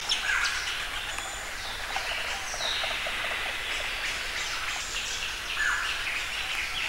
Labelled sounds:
Chestnut-colored Woodpecker (Celeus castaneus)
- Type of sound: call
- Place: Bonampak, Chiapas, Mexico
- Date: 2003-04-10 09:00
- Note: ID certainty 100%. (Archiv. tape 163 side B track 31 seq. C)